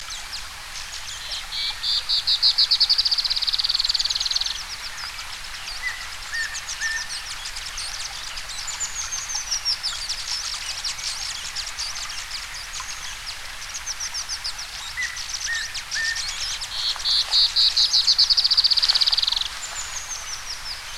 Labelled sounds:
Many-striped Canastero (Asthenes flammulata)
- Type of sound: song
- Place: Papallacta pass, Pichincha, Ecuador
- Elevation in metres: 3000
- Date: 2006-02-12 09:00
- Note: ID certainty 100%. (Archiv. tape 191 side A track 9 seq. B)